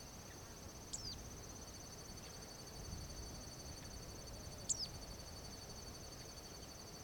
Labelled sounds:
Pale-breasted Spinetail (Synallaxis albescens)
- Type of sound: call
- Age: adult
- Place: Cañada de las Ovejas, Colón, Entre Ríos, Argentina
- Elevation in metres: 40
- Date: 2022-10-10 16:30